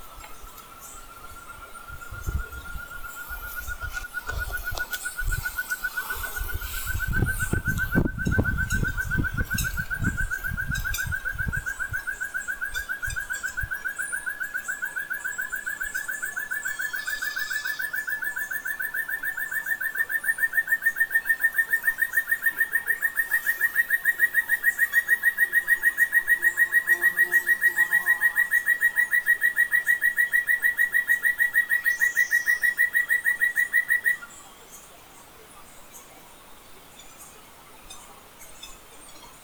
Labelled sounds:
Barred Antthrush (Chamaeza mollissima)
- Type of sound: song